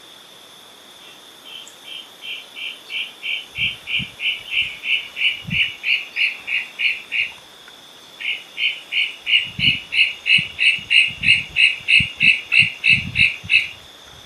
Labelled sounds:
Black-billed Scythebill (Campylorhamphus falcularius)
- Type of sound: song
- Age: adult
- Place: Resende, Rio de Janeiro, Brazil
- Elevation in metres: 800
- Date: 2021-09-23 16:01